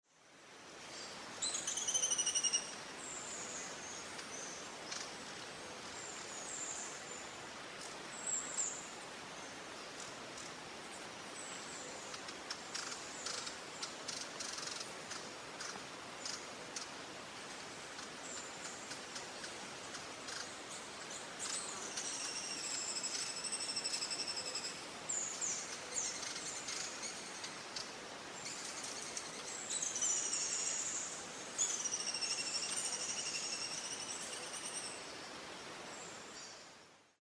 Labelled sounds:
Amazilia Hummingbird (Amazilis amazilia)
- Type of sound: call, song
- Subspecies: dumerilii
- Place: Hacienda La Clementina, Los Ríos, Ecuador
- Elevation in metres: 20
- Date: 2011-06-06 11:00